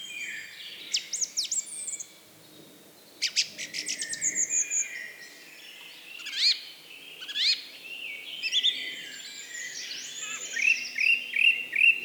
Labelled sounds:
Song Thrush (Turdus philomelos)
- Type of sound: song